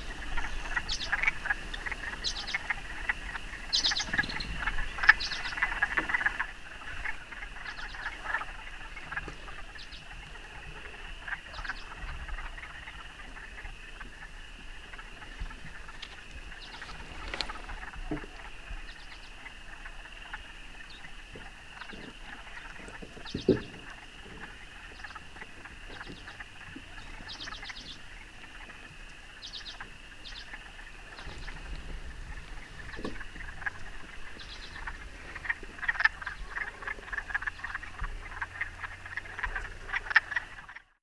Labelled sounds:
Common Redpoll (Acanthis flammea)